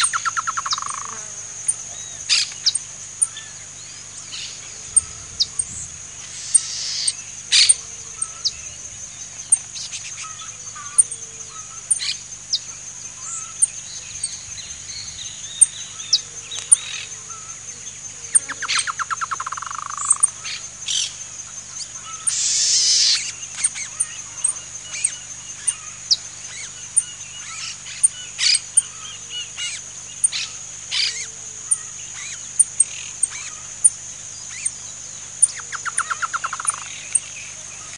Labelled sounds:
Chotoy Spinetail (Schoeniophylax phryganophilus)
- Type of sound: song